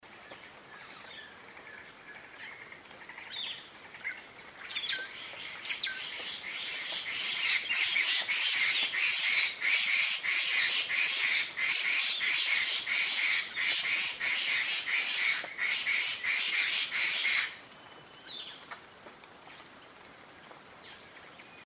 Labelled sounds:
Fasciated Wren (Campylorhynchus fasciatus)
- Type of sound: call
- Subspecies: pallescens
- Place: Carretera Nueva Fátima - Portachuelo, Sozoranga, Loja, Ecuador
- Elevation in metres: 1500
- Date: 2011-04-05 10:00